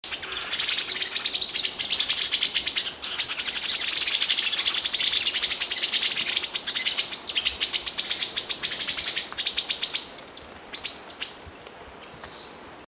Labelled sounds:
Olive-green Tanager (Orthogonys chloricterus)
- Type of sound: song
- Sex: female, male
- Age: adult
- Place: Paraibuna, São Paulo, Brazil
- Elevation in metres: 800
- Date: 2020-06-09 08:00